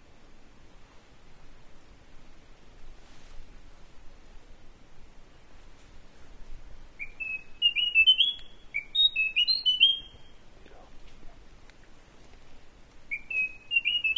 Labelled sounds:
Munchique Wood Wren (Henicorhina negreti)